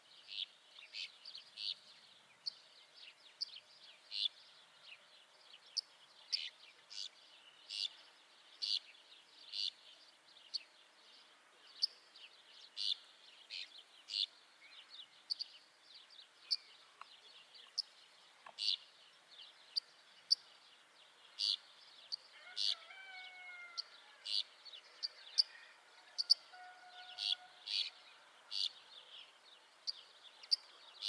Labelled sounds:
Corn Bunting (Emberiza calandra)
- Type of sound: alarm call
- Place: Czerna, Gmina Żukowice, Powiat głogowski, Dolnośląskie, Poland
- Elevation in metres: 70
- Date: 2023-07-15 11:30